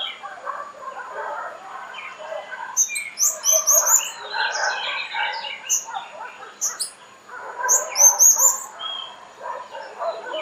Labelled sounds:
Crowned Slaty Flycatcher (Griseotyrannus aurantioatrocristatus)
- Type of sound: song